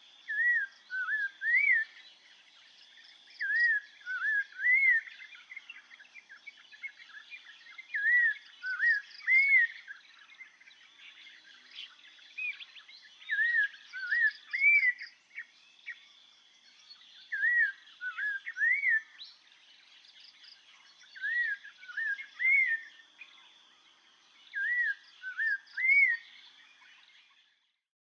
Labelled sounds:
Abbott's Babbler (Malacocincla abbotti)
- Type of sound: song